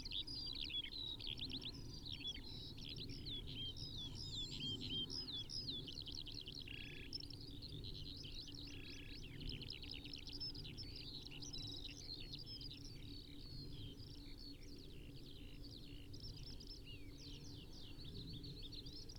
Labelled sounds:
Eurasian Skylark (Alauda arvensis)
- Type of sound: song